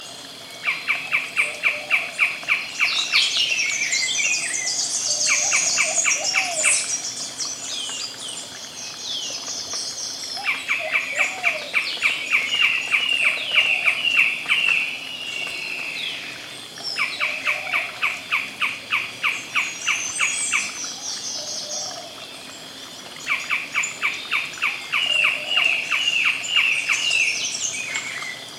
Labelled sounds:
White-crowned Tapaculo (Scytalopus atratus)
- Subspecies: nigricans